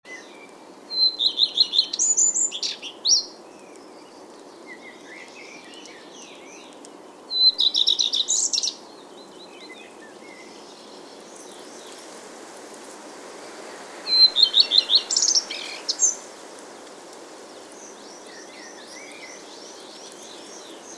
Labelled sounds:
Common Redstart (Phoenicurus phoenicurus)
- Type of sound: song
- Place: Tafelbergheide, Huizen, Netherlands
- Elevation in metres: 25
- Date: 2009-04-18 7:00